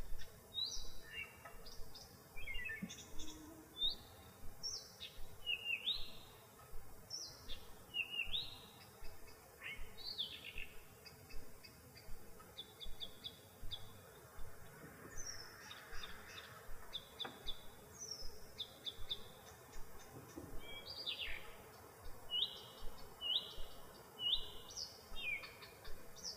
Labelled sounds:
Blyth's Reed Warbler (Acrocephalus dumetorum)
- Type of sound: song